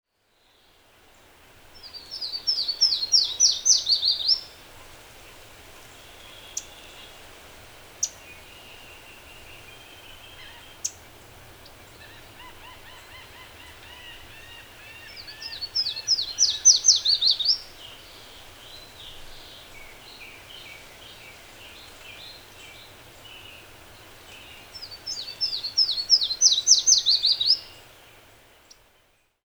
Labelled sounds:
Yellow-throated Warbler (Setophaga dominica)
- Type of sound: canto
- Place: Hanna Park Campground, United States
- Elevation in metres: 5
- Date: 2019-04-18 18:20